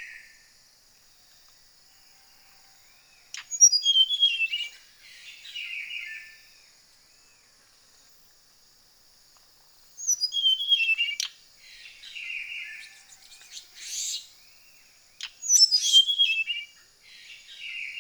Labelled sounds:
Banggai Jungle Flycatcher (Cyornis pelingensis)
- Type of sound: song